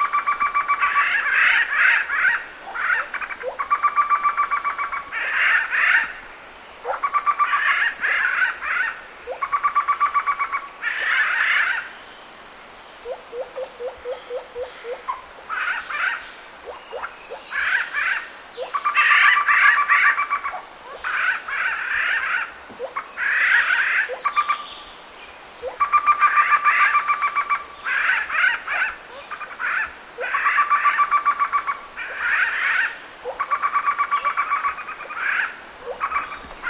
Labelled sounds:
Black Laughingthrush (Melanocichla lugubris)